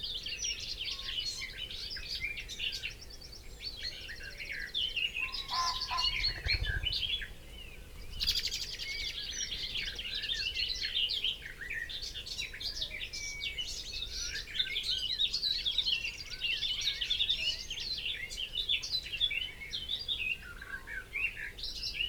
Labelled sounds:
Garden Warbler (Sylvia borin)
- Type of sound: song